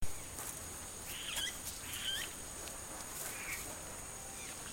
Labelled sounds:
Smooth-billed Ani (Crotophaga ani)
- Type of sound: song
- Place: Peñalosa (Lloró), Chocó, Colombia
- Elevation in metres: 60
- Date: 2014-12-18 14:34